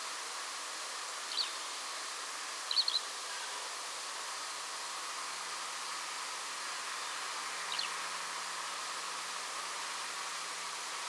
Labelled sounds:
Eurasian Skylark (Alauda arvensis)
- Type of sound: nocturnal flight call
- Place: Premià de Mar, Spain
- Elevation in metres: 0
- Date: 2021-10-16 05:30